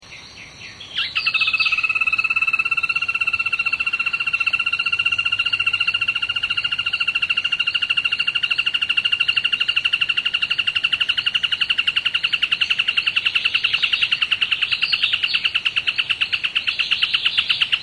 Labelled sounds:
Bolivian Tapaculo (Scytalopus bolivianus)
- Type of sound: Song
- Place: Serranías Beu & Chepete, Pilón Lajas Biosphere R., La Paz, Bolivia
- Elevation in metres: 750
- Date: 1998-09-13 6:40
- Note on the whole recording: After playback. At 1200 - 1300 m